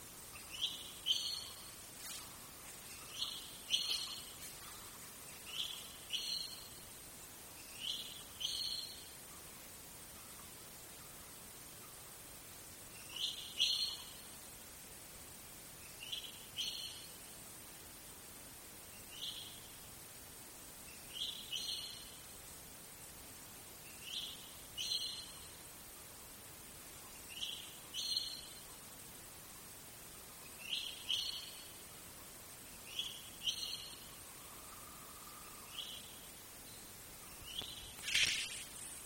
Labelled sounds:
Indochinese Green Magpie (Cissa hypoleuca)
- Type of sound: call, song
- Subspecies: hypoleuca
- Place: (Phnom Aoral) ឃុំ ត្រពាំងជោ, ស្រុកឱរ៉ាល់, ខេត្តកំពង់ស្ពឺ, Cambodia
- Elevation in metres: 1700
- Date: 2015-02-15 09:00